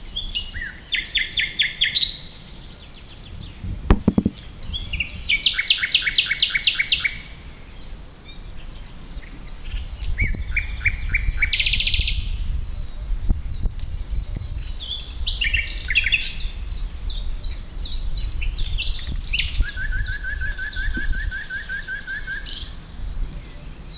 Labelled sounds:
Common Nightingale (Luscinia megarhynchos)
- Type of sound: song